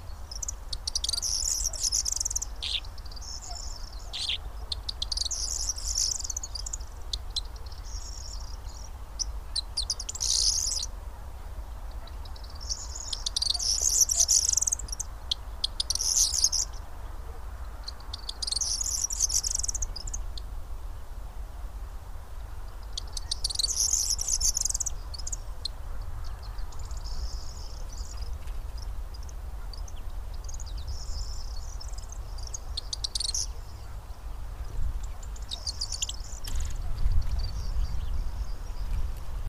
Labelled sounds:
Corn Bunting (Emberiza calandra)